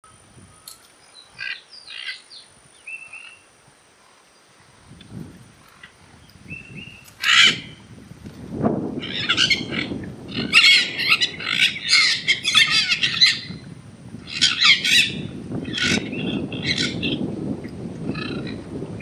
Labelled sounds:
Golden-collared Macaw (Primolius auricollis)
- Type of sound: song
- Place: Rio Claro region, Poconé, Mato Grosso, Brazil
- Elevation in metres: 120
- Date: 2017-10-17 08:50